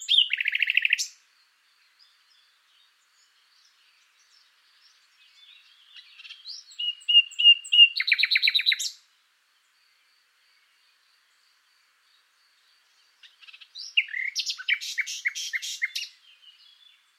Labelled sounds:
Common Nightingale (Luscinia megarhynchos)
- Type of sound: song